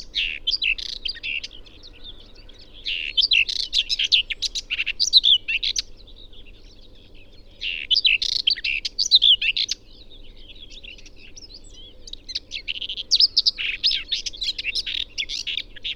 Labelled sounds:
Common Whitethroat (Curruca communis)
- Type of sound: song